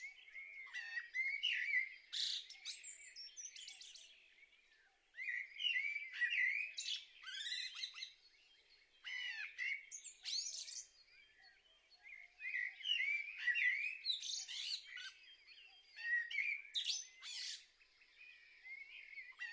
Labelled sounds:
Common Blackbird (Turdus merula)